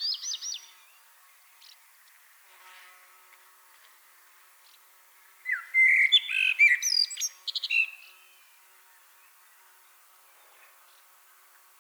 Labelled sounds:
Common Blackbird (Turdus merula)
- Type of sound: song